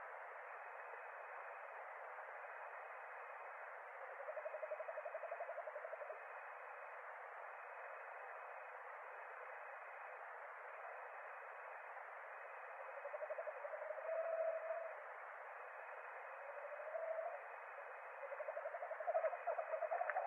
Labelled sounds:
Tawny Owl (Strix aluco)
- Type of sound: call